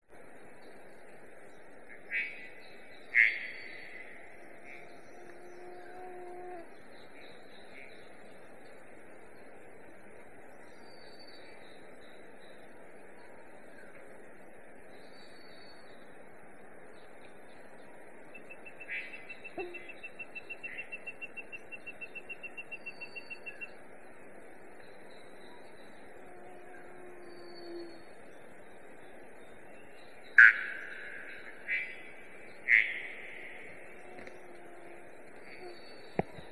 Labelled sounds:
Three-wattled Bellbird (Procnias tricarunculatus)
- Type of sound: song
- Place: Fortuna Forest Reserve, Chiriquí, Panama
- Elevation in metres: 1400
- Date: 2009-03-20